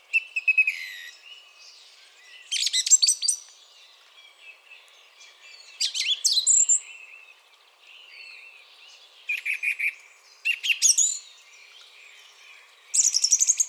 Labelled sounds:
Song Thrush (Turdus philomelos)
- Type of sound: song